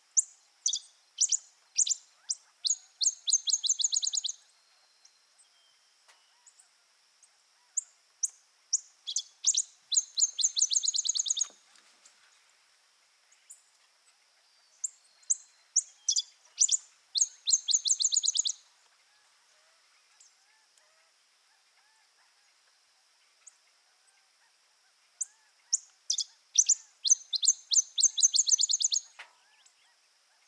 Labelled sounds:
Botteri's Sparrow (Peucaea botterii)
- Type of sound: subsong or chatter song